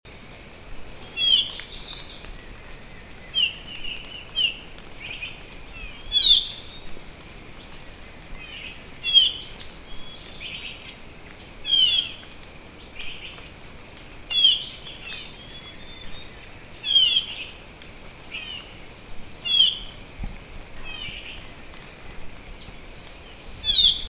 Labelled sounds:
Stripe-throated Yuhina (Yuhina gularis)
- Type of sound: call
- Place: Near Lava, West Bengal, India
- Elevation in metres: 2300
- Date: 2011-05-12 08:00